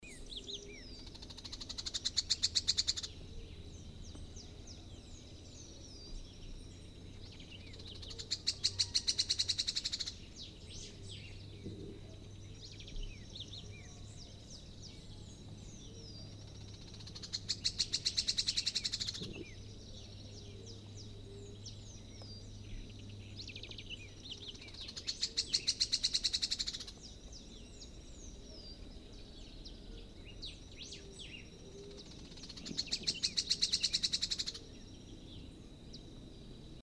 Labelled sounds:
Buff-browed Foliage-gleaner (Syndactyla rufosuperciliata)
- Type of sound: song
- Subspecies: oleaginea
- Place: Salta: Vaqueros, 1400 m, Argentina
- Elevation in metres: 1400
- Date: 2015-10-28 06:32